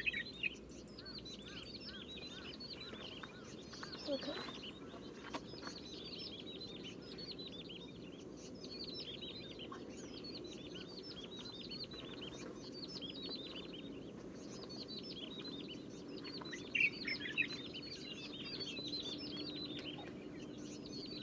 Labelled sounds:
Yellow-bellied Prinia (Prinia flaviventris)
- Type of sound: song